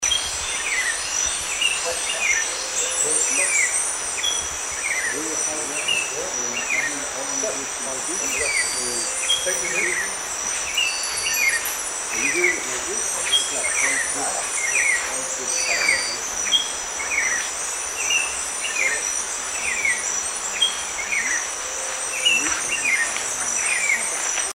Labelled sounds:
Buff-throated Saltator (Saltator maximus)
- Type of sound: song
- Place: Bosque del Rio Tigre Lodge, Osa Peninsula, Costa Rica
- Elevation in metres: 100
- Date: 2012-07-02